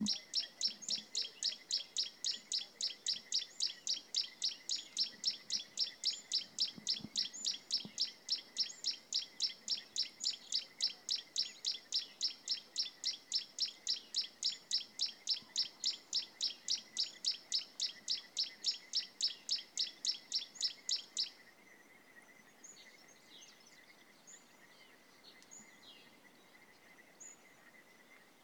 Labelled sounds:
Tawny-flanked Prinia (Prinia subflava)
- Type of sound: call
- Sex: male
- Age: adult
- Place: Ebeneser dam area, Haernertsburg, Limpopo, South Africa
- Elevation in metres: 1300
- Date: 2022-11-12 13:30